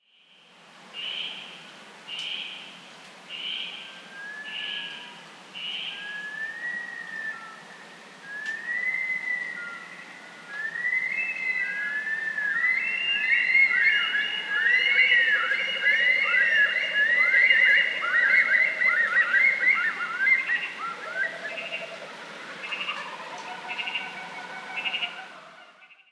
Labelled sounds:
Bush Stone-curlew (Burhinus grallarius)
- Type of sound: song
- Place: Old Mill Dam, Dryandra Woodland, Western Australia, Australia
- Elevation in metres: 320
- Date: 2017-07-25 06:00